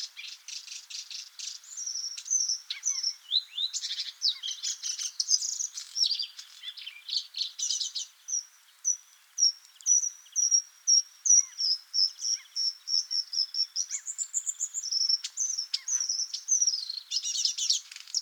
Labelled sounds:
Bluethroat (Luscinia svecica)
- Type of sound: song